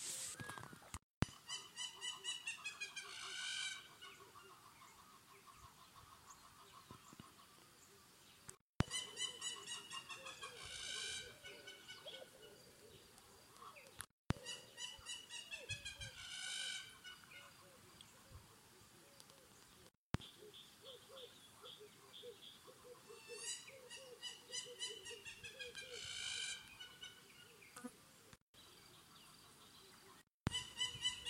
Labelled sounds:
Hamerkop (Scopus umbretta)
- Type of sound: song